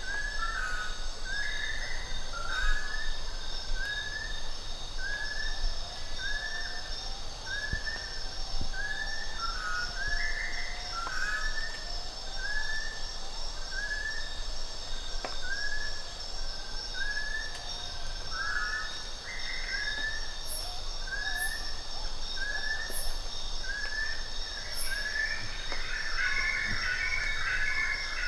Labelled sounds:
Rufous-collared Kingfisher (Actenoides concretus)
- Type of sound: song